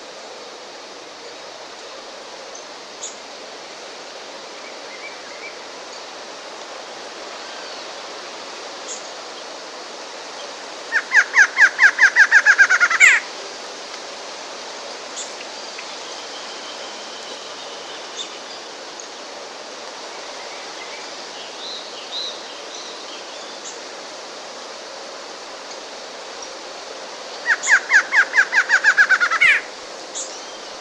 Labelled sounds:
Barred Antshrike (Thamnophilus doliatus)
- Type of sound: song